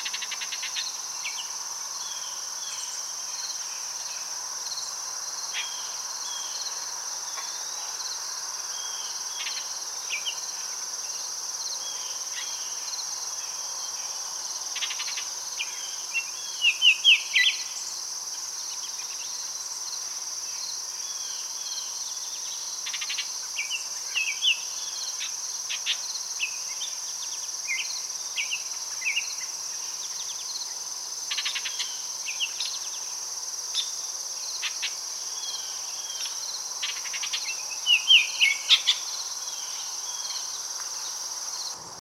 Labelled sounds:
Baltimore Oriole (Icterus galbula)